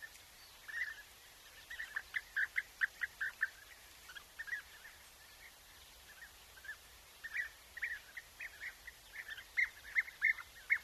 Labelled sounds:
European Bee-eater (Merops apiaster)